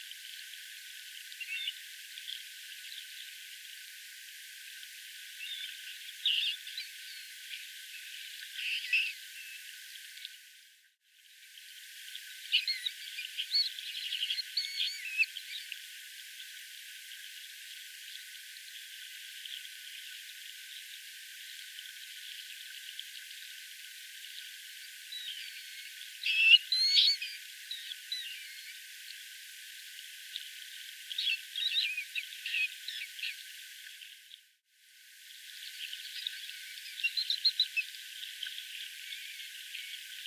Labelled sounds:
Grey Plover (Pluvialis squatarola)